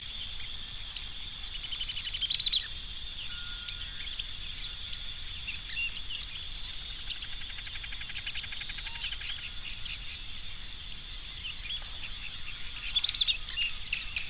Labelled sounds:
Mouse-colored Tyrannulet (Phaeomyias murina)
- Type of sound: song
- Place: Carajás, Salobo area, Pará, Brazil
- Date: 2005-01-17 07:00
- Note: ID certainty 100%. (Archiv. tape 355 side A track 19 seq. A)